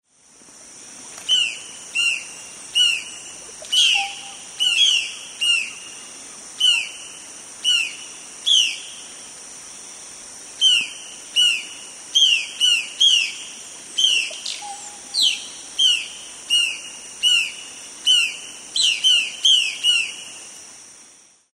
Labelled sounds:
Violaceous Jay (Cyanocorax violaceus)
- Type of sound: call
- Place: Santa Rosa, Cauca, Colombia
- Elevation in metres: 1100
- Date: 2021-03-28 16:30